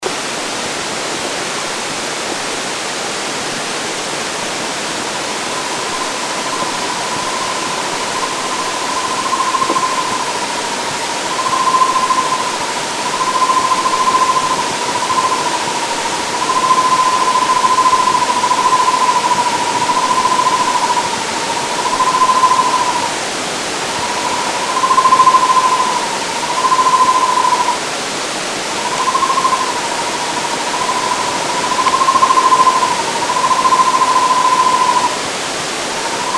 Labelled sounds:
Buff-fronted Owl (Aegolius harrisii)
- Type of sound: song
- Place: Cinco Estrellas, Sierras Santa Barbara, Santa Barbara, Jujuy Province, Argentina
- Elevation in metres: 1900
- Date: 2012-12-22 09:30